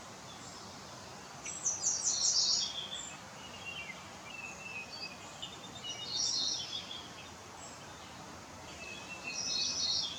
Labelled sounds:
Mourning Warbler (Geothlypis philadelphia)
- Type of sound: song
- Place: Ohio (near Akron), Summit County, Ohio, United States
- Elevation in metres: 300
- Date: 2017-05-13 11:00
- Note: Heard 3 times, originally at about 8 second intervals, but I trimmed out the empty space and other songs. There is another bird singing at the beginning over top of the first song, so I couldn't trim that one out. The second and third songs are easier to hear